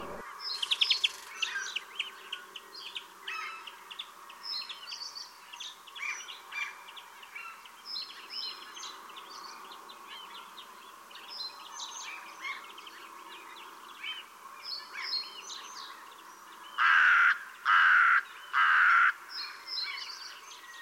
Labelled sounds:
Common Reed Bunting (Emberiza schoeniclus)
- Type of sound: song
- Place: Straumsbukta SNI, Norway
- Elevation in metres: 20
- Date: 2012-05-07 05:45